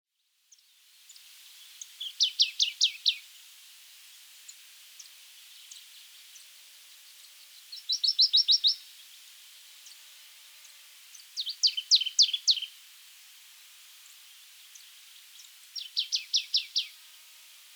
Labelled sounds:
Dusky Warbler (Phylloscopus fuscatus)
- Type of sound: song
- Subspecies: fuscatus
- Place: Rachmanovskiy lake, Altai, Kazakhstan
- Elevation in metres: 2100
- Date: 2013-07-03 07:00